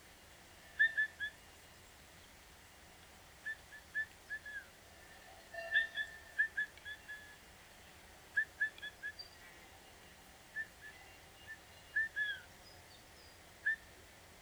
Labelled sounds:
Eurasian Bullfinch (Pyrrhula pyrrhula)
- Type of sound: call
- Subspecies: europaea
- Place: Breisgau-Hochschwarzwald (near Oberried), Freiburg, Baden-Württemberg, Germany
- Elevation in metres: 1000
- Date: 2018-07-31 10:41